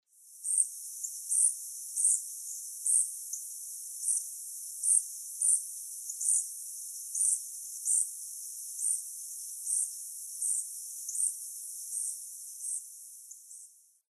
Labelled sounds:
Santa Marta Brushfinch (Atlapetes melanocephalus)
- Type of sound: call
- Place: San Lorenzo arriba (PNN Sierra Nevada de Santa Marta), Vereda San Lorenzo, Mpio San Lorenzo, Magdalena, Colombia
- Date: 2000-11-02